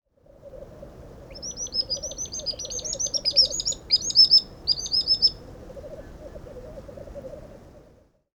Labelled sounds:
Common Sandpiper (Actitis hypoleucos)
- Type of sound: song
- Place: Ludvika Municipality, Dalarna County, Sweden
- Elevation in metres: 320
- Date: 2022-05-28 06:30